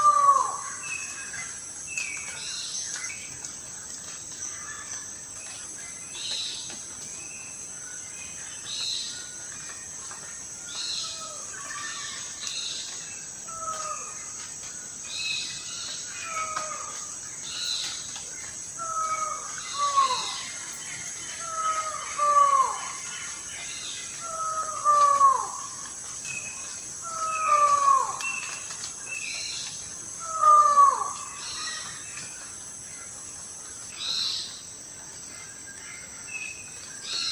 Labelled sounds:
Collared Forest Falcon (Micrastur semitorquatus)
- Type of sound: song